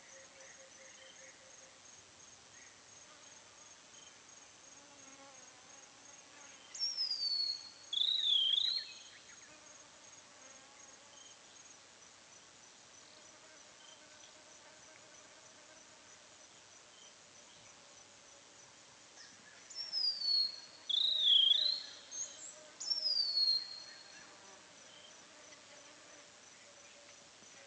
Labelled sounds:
Boulder Chat (Pinarornis plumosus)